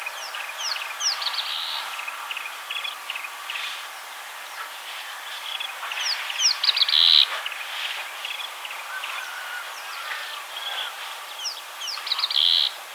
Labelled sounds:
Rattling Cisticola (Cisticola chiniana)
- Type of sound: call, song
- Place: Lake Chala, Tanzania
- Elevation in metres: 950
- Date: 2011-11-26 07:30